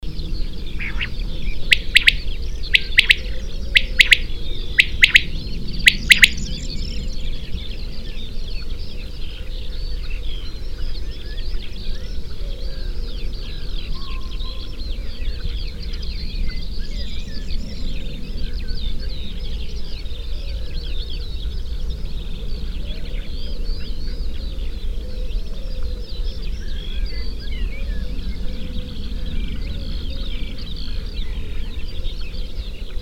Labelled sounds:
Common Quail (Coturnix coturnix)
- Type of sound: call
- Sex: male
- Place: Ryedale District (near Helperthorpe), North Yorkshire, England, United Kingdom
- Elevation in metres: 100
- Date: 2010-06-15 05:04